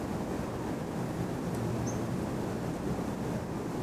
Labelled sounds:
Black Redstart (Phoenicurus ochruros)
- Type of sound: nocturnal flight call
- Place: Dunkerque, Nord, Hauts-de-France, France
- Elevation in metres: 10
- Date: 2021-03-29 01:54